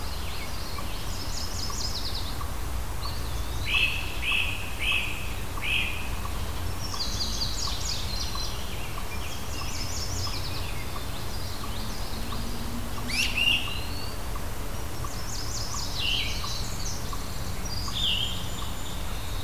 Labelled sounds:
Yellow-throated Vireo (Vireo flavifrons)
- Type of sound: song
- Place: McMaster Conservation Corridor (near Hamilton), Hamilton Division, Ontario, Canada
- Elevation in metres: 110
- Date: 2020-05-23 09:30
- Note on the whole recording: Great Crested Flycatcher during first 12 seconds. Yellow-throated Vireo at 0:15 and again at 2:00